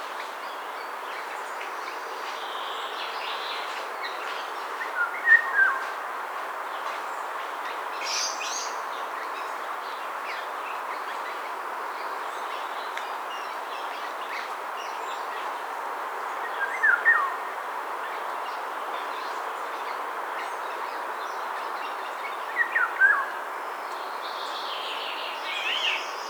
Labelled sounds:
Eurasian Golden Oriole (Oriolus oriolus)